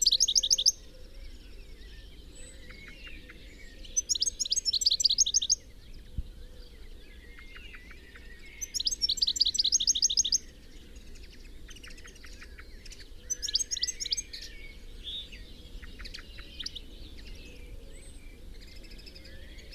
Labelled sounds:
Common Linnet (Linaria cannabina)